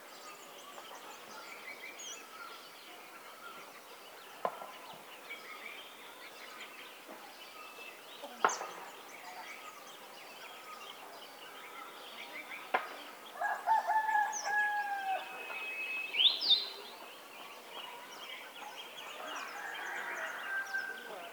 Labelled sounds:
Brown-flanked Bush Warbler (Horornis fortipes)
- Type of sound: song